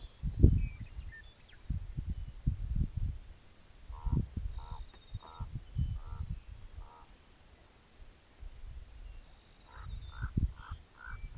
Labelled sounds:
Cassin's Sparrow (Peucaea cassinii)
- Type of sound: song